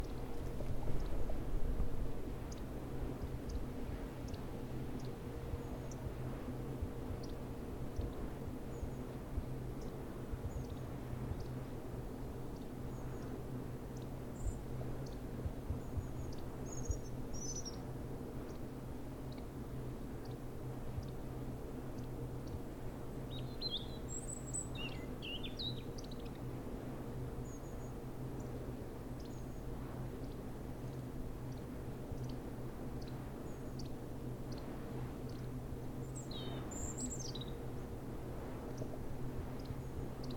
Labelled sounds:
Yellowhammer (Emberiza citrinella)
- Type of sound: call
- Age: adult
- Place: Arrondissement de Châteaulin (near Châteaulin), Finistere, Brittany, France
- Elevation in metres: 200
- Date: 2022-02-08 12:25